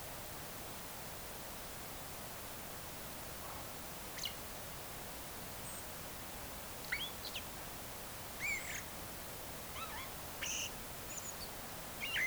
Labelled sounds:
Common Blackbird (Turdus merula)